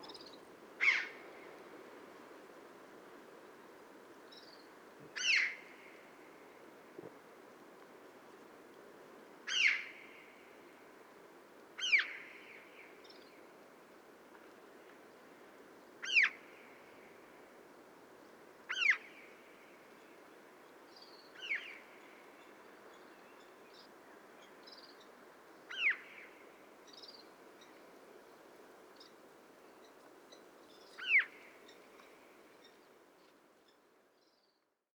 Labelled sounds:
Red-billed Chough (Pyrrhocorax pyrrhocorax)
- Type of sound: call